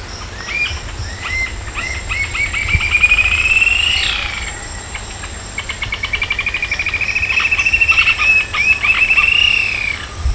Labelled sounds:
Bluish-fronted Jacamar (Galbula cyanescens)
- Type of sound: song
- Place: Cocha Cashu Biological Station, Manu National Park, Peru
- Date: 2001-09-04
- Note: two songs. Habitat: Evergreen lowland forest, Flood plain forest. Ref: CC5B430